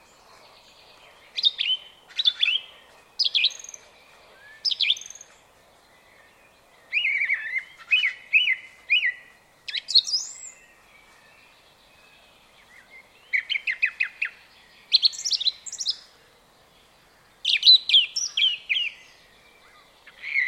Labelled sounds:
Song Thrush (Turdus philomelos)
- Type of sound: song